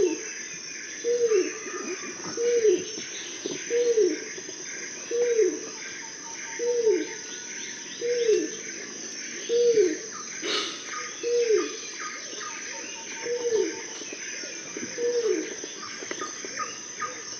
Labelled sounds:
Bornean Ground Cuckoo (Carpococcyx radiceus)